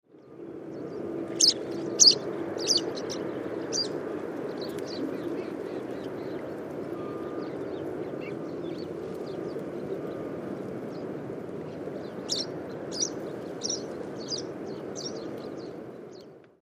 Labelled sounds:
Berthelot's Pipit (Anthus berthelotii)
- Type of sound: call
- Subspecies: berthelotii
- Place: Ponta do Rosto, Madeira, Portugal
- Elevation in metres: 20
- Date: 2011-09-02 09:24